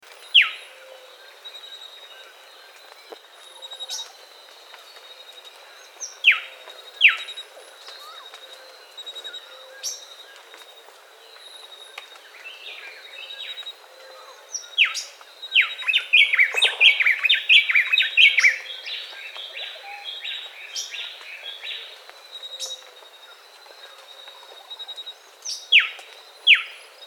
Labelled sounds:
Buff-breasted Wren (Cantorchilus leucotis)
- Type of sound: call, song
- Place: Rio Caura south of Maripa, Bolivar, Venezuela
- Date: 2007-01-06 08:20